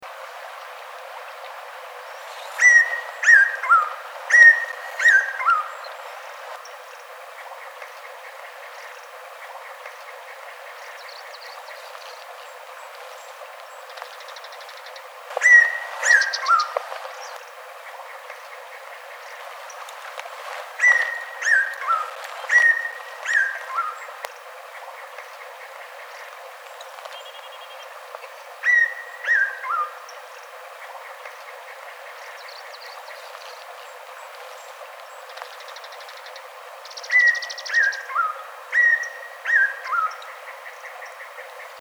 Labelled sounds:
Giant Laughingthrush (Ianthocincla maxima)
- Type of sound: song
- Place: Baxi Forest, nr RuoErGai, Sichuan, China
- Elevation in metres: 3200
- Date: 2012-05-27 07:50